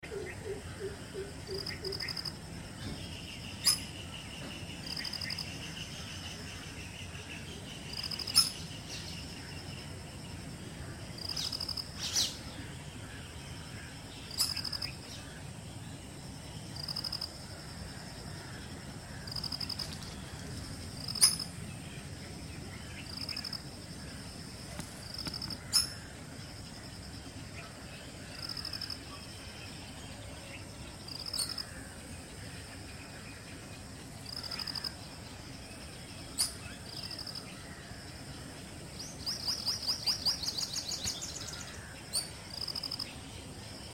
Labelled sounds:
White-throated Kingfisher (Halcyon smyrnensis)
- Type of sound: call, song
- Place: Kovalam, Kanchipuram, Tamil Nadu, India
- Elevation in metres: 0
- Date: 2016-02-14 07:45
- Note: several birds singing/calling -- I was able to identify the sunbird, bulbul, prinia, myna, and crow. What else is singing here? Not sure if the first few seconds is a coucal singing. identified by a friend in Chennai